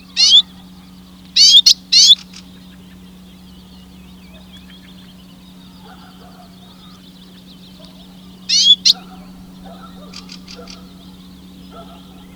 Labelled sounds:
Sedge Warbler (Acrocephalus schoenobaenus)